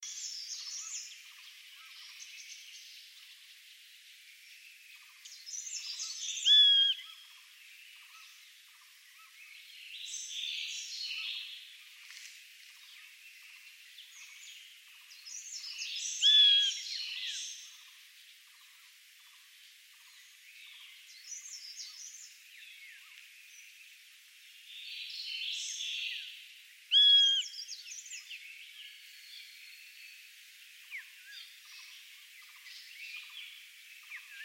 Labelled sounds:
Lesser Yellownape (Picus chlorolophus)
- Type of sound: call
- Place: Mae Wong, Kumpangpet, Thailand
- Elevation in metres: 1300
- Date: 2015-02-14 11:00